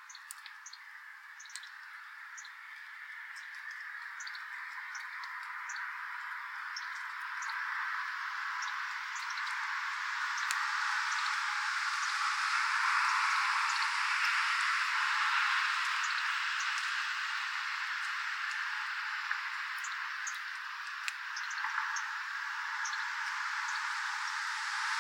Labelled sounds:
Yellowhammer (Emberiza citrinella)